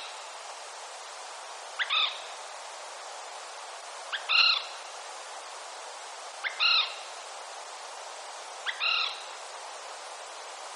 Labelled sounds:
Swainson's Thrush (Catharus ustulatus)
- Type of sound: call